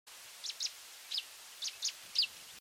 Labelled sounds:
Cetti's Warbler (Cettia cetti)
- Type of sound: song
- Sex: male
- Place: arroyo algarbe, hinojos, huelva, andalucía, Spain
- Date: 2015-12-10